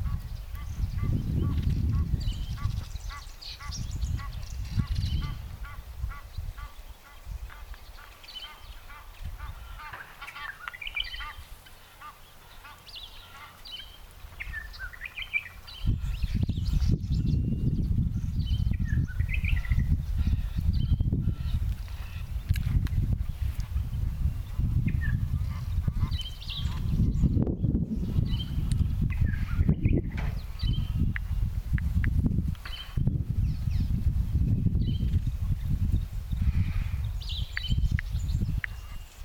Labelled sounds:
Lesser Swamp Warbler (Acrocephalus gracilirostris)
- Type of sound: call